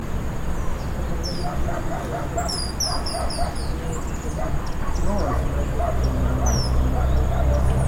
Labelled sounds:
Glittering-throated Emerald (Chionomesa fimbriata)
- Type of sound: call
- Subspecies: fluviatilis
- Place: "Mi Paradise", Yantzaza (Yanzatza), Yantzaza, Provincia de Zamora Chinchipe, Ecuador
- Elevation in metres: 900
- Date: 2020-01-28 16:07
- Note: Chase call